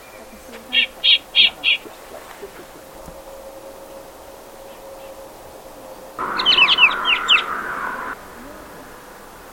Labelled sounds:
Red-fronted Rosefinch (Carpodacus puniceus)
- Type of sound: call
- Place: Balang Shan Pass, Sichuan, China
- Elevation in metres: 4500
- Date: 2015-06-05 11:30